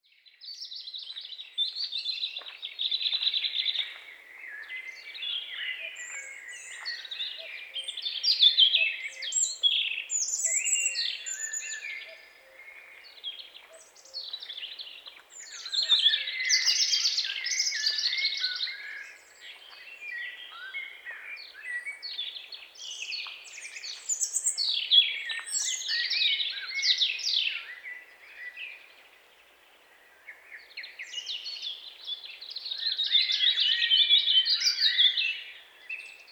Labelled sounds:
European Robin (Erithacus rubecula)
- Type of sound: song
- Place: Gmina Chorzele (near Stara Wieś), przasnyski, mazowieckie, Poland
- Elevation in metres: 200
- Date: 2015-04-26 20:30